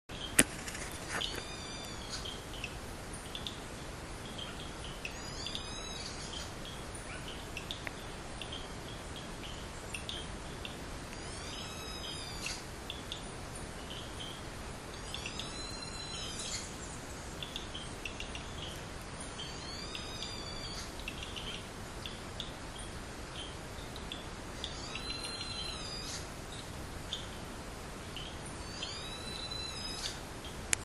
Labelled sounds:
Strong-billed Woodcreeper (Xiphocolaptes promeropirhynchus)
- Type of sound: call
- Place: San Antonio Del Tequendama, Cundinamarca, Colombia
- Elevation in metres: 2500
- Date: 2020-11-21 17:30